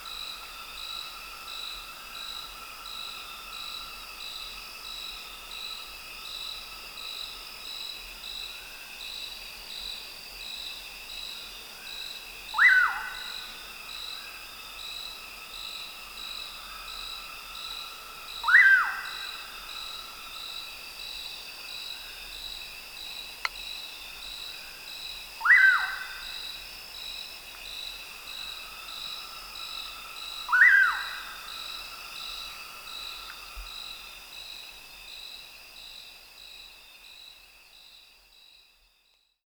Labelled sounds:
Pauraque (Nyctidromus albicollis)
- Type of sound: song